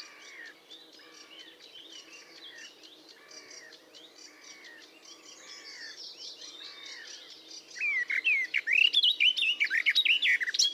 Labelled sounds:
Garden Warbler (Sylvia borin)
- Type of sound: song